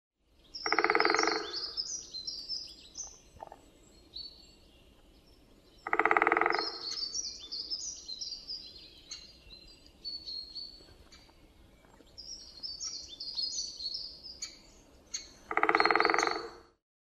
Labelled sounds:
Great Spotted Woodpecker (Dendrocopos major)
- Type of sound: drumming
- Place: Fiby Urskog, Uppland, Sweden
- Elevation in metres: 50
- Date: 2011-04-10 07:30